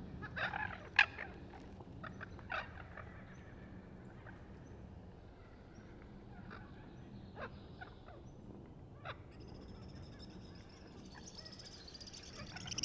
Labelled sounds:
Maroon-fronted Parrot (Rhynchopsitta terrisi)
- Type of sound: call